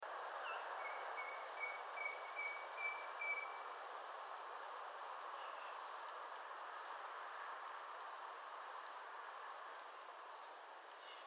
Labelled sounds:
Eared Quetzal (Euptilotis neoxenus)
- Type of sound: call, song
- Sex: female, male
- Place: Rucker Canyon, Chiricahua Mountains, United States
- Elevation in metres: 1900
- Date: 2020-09-04 11:38
- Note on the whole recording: pair; heard, not seen at start, one song and one call, to 0:58, after which, interval shortened for quiet female calls and distant male short song; at 2:19, for single soft male song and call by ?; at 2:30 for male song and call by ?; at 2:57 (good) for long section with scattered calls by the male in between sallies for grapes (very little between 3:02 and 6:12), (good then); at 8:46 for one male call; at 8:55 for two more calls by the male between sallies for grapes; all of these from a one-hour period to 12:37 p.m